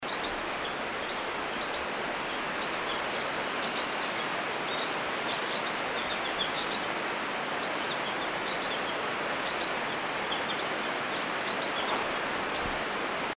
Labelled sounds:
Green-tailed Sunbird (Aethopyga nipalensis)
- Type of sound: call
- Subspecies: koelzi
- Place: Yangkhil Resort, Trongsa, Bhutan
- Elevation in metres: 2100
- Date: 2012-11-06 11:00
- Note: Male mobbing a Collared Owlet